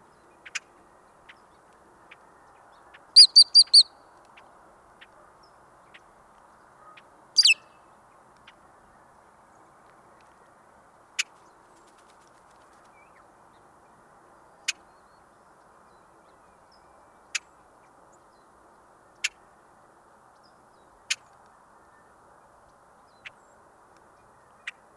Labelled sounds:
Great-tailed Grackle (Quiscalus mexicanus)